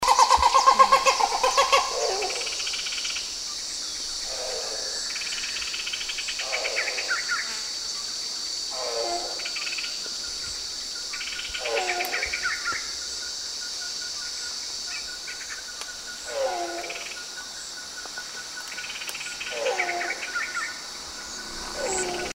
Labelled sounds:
Great Blue Turaco (Corythaeola cristata)
- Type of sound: Song
- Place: Campo Ma'an Reserve, Cameroon
- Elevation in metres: 100
- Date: 2012-03-26